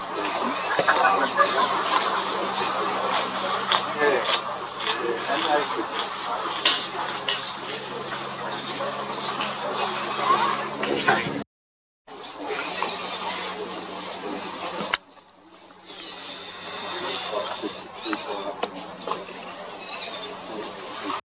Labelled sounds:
Ashy-bellied White-eye (Zosterops citrinella)
- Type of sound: call
- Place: Green Island, Cairns Regional, Queensland, Australia
- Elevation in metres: 10
- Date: 2023-11-04 11:30